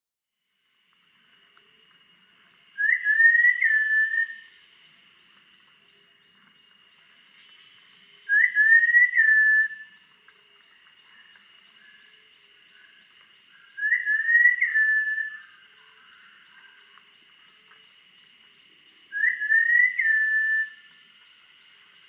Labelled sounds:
Large Wren-Babbler (Turdinus macrodactylus)
- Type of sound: song
- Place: Blau trail. Taman Negara, Pahang, Malaysia
- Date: 2014-06-02 07:30